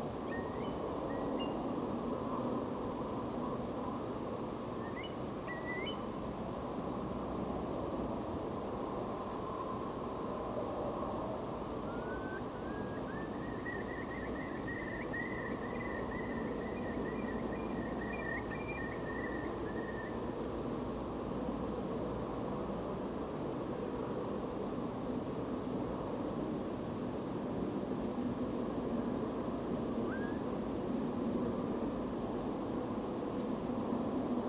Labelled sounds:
Eurasian Curlew (Numenius arquata)